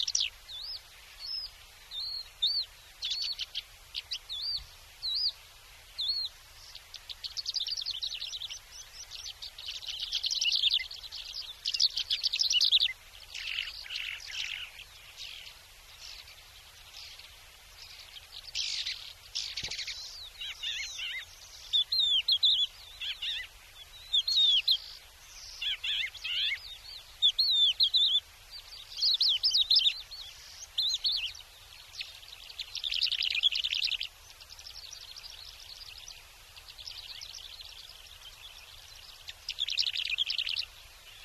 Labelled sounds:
Mediterranean Short-toed Lark (Alaudala rufescens)
- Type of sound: song